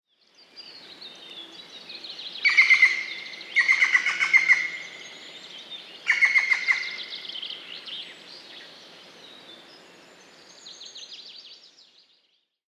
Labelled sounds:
European Green Woodpecker (Picus viridis)
- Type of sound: call
- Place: Sala Municipality, Västmanland County, Sweden
- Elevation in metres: 60
- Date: 2022-06-06 08:00